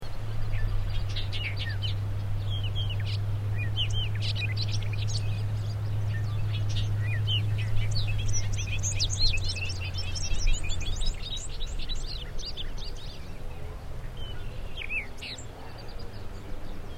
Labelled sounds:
Bobolink (Dolichonyx oryzivorus)
- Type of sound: Song during display flight., song
- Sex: male
- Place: Horse Barn Hill, University of Connecticut, Storrs-Mansfield, Tolland County, Connecticut, United States
- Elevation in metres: 200
- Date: 2014-05-28 18:00